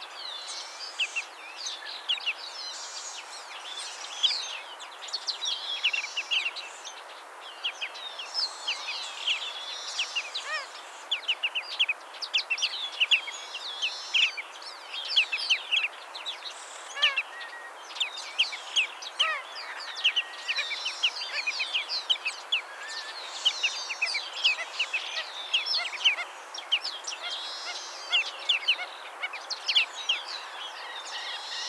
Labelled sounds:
Lesser Yellowlegs (Tringa flavipes)